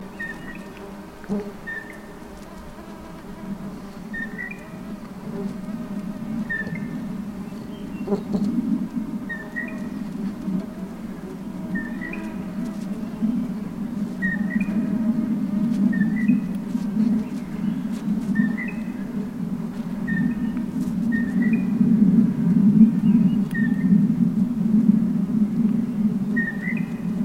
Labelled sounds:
Blue Jay (Cyanocitta cristata)
- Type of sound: call
- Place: Jefferson Notch, Coos Co., New Hampshire, United States
- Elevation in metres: 900
- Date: 2017-06-17 18:52
- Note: Recorded late in the day in a boreal forest at the edge of a car park. Recorded with a Sony PCM-M10 recorder and a Sennheiser ME67 microphone. Edits to the file: trimmed and normalized to -3 dB